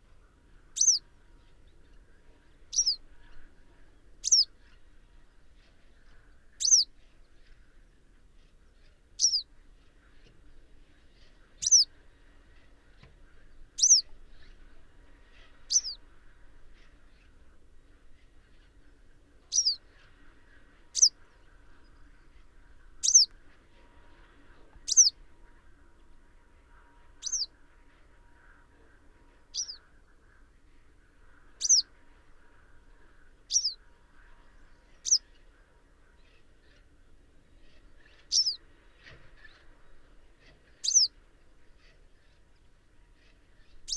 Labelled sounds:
Western Yellow Wagtail (Motacilla flava)